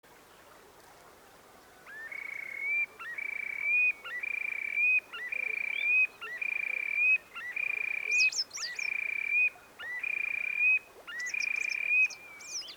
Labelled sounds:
Terek Sandpiper (Xenus cinereus)
- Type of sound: song
- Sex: male
- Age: adult
- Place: Mariinsko-Posadskiy rayon, Chuvashia, Russian Federation
- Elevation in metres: 50
- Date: 2023-05-16 04:30